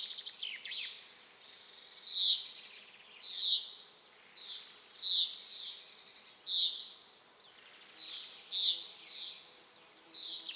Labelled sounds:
Common Chaffinch (Fringilla coelebs)
- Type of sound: call